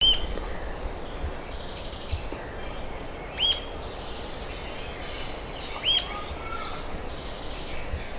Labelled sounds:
Rufous-tailed Jacamar (Galbula ruficauda)
- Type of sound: call
- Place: near La Minca below RNA El Dorado, Sierra de Santa Marta, Magdalena, Colombia
- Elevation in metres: 800
- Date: 2016-04-03 09:00